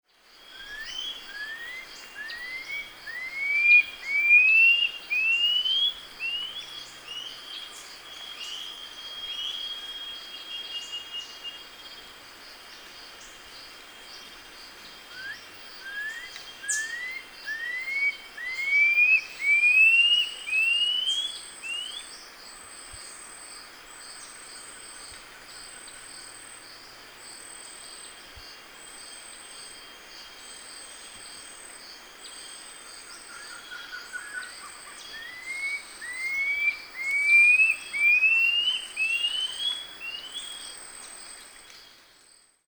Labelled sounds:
Red-throated Piping Guan (Pipile cujubi)
- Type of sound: song
- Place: Cristalino Jungle Lodge, MT, Brazil
- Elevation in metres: 200
- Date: 2011-09-18 11:10
- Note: Natural vocalization. In terra firme